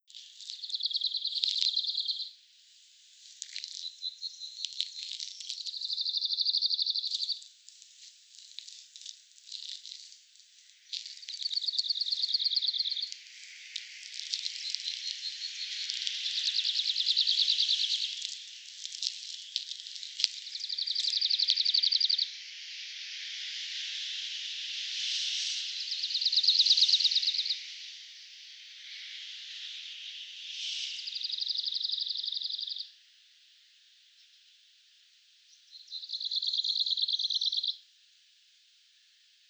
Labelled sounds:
Arctic Warbler (Phylloscopus borealis)
- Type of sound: song
- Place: Kiruna IRF vägskäl E10 (near Kiruna), Kiruna Municipality, Norrbottens län, Sweden
- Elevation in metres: 400
- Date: 2023-06-22 11:37